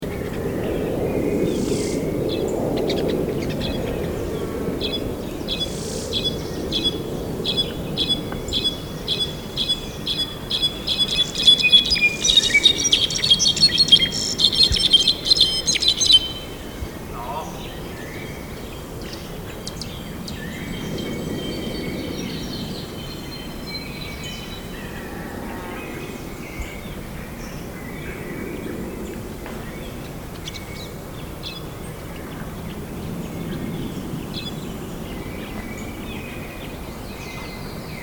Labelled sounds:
Brown-backed Solitaire (Myadestes occidentalis)
- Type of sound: song
- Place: Mex DF entrance Desierto de los Leones, Mexico
- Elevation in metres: 2800
- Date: 2011-06-10